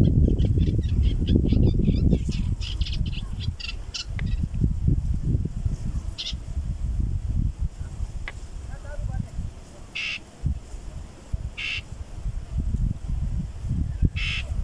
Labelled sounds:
Eurasian Reed Warbler (Acrocephalus scirpaceus)